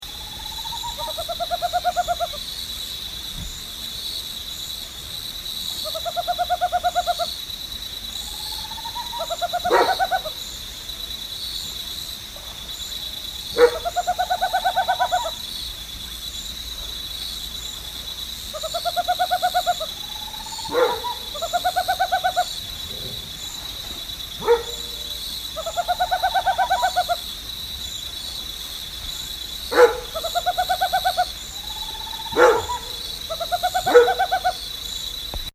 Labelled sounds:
Tropical Screech Owl (Megascops choliba)
- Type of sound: song
- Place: Sargento Cabral, Chaco, Argentina
- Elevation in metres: 80
- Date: 2016-11-17 21:00
- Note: Two birds singing slightly different songs back and forth, nearer bird about 10ft from me. From small patch of woods adjacent to farm yard